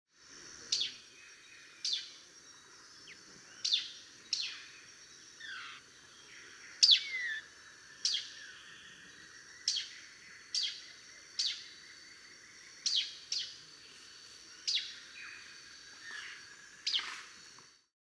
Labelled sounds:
Black-chinned Antbird (Hypocnemoides melanopogon)
- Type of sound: call
- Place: Chocopot, Paramaribo outskirts, Suriname
- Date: 2014-03-08 08:30